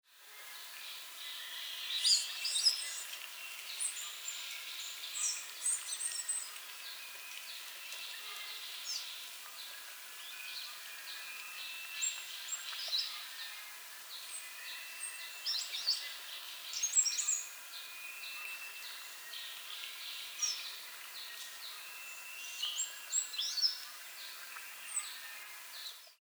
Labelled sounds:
African Shrike-flycatcher (Megabyas flammulatus)
- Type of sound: call
- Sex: male
- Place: Budongo Forest, Uganda
- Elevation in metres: 1100
- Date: 2015-03-13 07:53